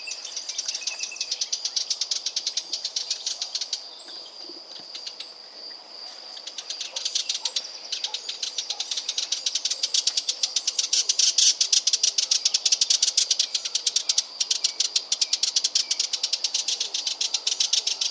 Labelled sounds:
Sardinian Warbler (Curruca melanocephala)
- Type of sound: alarm call